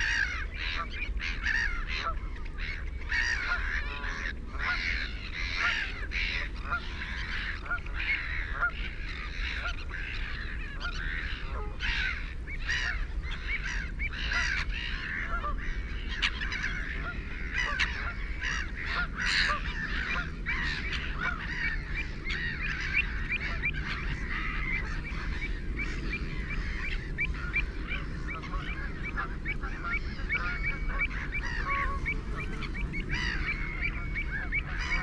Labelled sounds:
Black-headed Gull (Chroicocephalus ridibundus)
- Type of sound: call